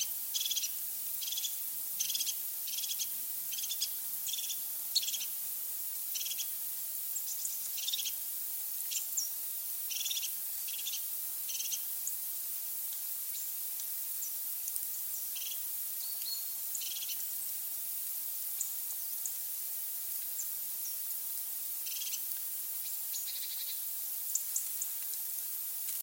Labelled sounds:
European Crested Tit (Lophophanes cristatus)
- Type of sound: call